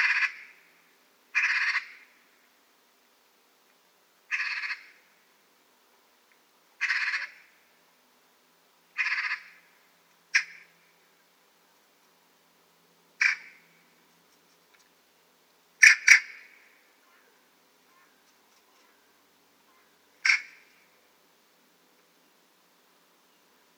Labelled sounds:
Eurasian Magpie (Pica pica)
- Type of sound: call